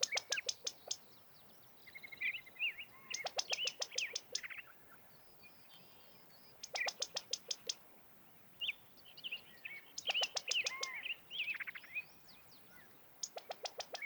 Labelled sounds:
California Quail (Callipepla californica)